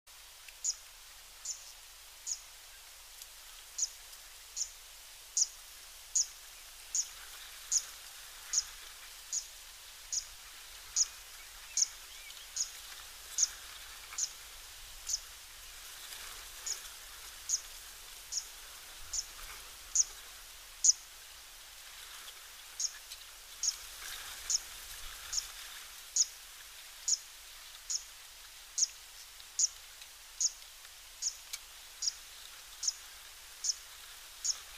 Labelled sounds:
Zitting Cisticola (Cisticola juncidis)
- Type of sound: flight call
- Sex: male
- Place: bollullos par del condado, huelva, andalucía, Spain
- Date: 2016-06-25